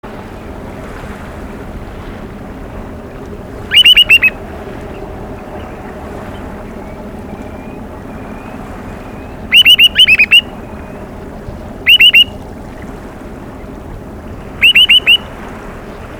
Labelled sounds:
Terek Sandpiper (Xenus cinereus)
- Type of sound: call
- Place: Mariinsko-Posadskiy rayon, Chuvashia, Russian Federation
- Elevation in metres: 50
- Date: 2017-05-23 22:00